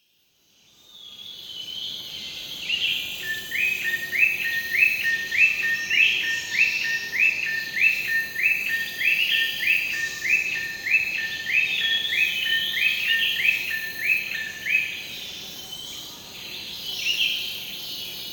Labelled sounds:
Rufous-tailed Tailorbird (Orthotomus sericeus)
- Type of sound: song
- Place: Lower Kinabatangan River, Sabah, Borneo, Malaysia
- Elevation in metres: 10
- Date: 2012-11-14 08:30